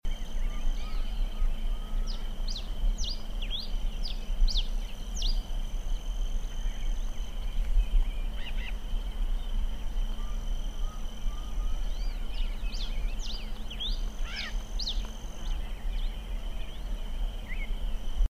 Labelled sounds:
Red Pileated Finch (Coryphospingus cucullatus)
- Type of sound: song
- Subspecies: rubescens
- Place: rio Casca, Chapada dos Guimarães municipaliity, Mato Grosso State, Brazil
- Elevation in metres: 360
- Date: 2009-11-09 06:30